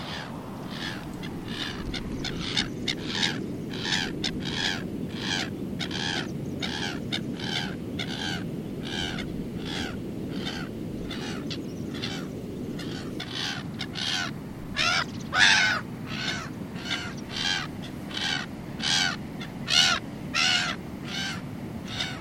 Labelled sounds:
Grey-headed Gull (Chroicocephalus cirrocephalus)
- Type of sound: call
- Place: Puerto Eten, Lambayeque, Peru
- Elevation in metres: 0
- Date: 2014-05-14 09:30